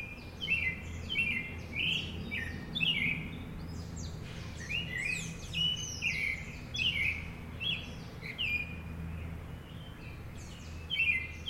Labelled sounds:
Black-billed Thrush (Turdus ignobilis)
- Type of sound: dawn song